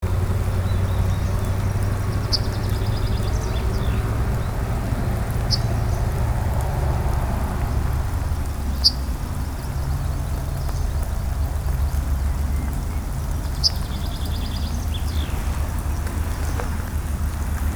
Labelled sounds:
Yellowhammer (Emberiza citrinella)
- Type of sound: call
- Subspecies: erythrogenys
- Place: Bavlinskiy rayon, Respublika Tatarstan, Russian Federation
- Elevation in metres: 240
- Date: 2016-05-03 04:30